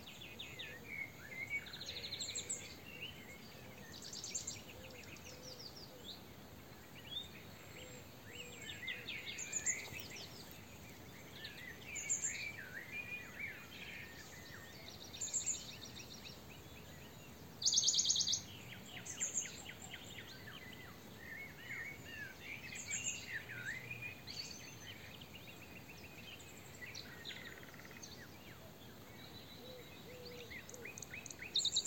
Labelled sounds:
Western Bonelli's Warbler (Phylloscopus bonelli)